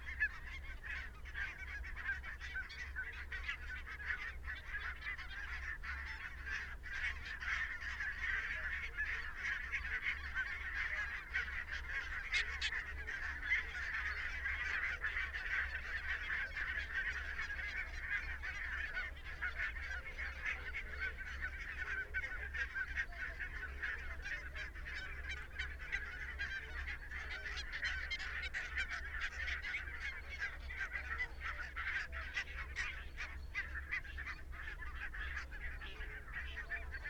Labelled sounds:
Barnacle Goose (Branta leucopsis)